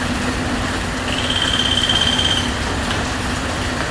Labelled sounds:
Common Flameback (Dinopium javanense)
- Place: Mount Faber Park, Singapore
- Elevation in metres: 100
- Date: 2020-11-07 12:00
- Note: Gleaning on a leafless tree - two birds. Raining